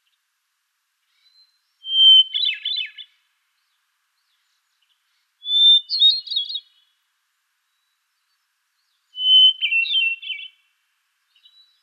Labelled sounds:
Hermit Thrush (Catharus guttatus)